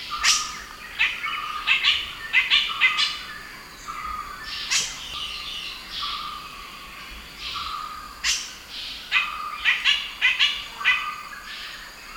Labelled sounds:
White-throated Bulbul (Alophoixus flaveolus)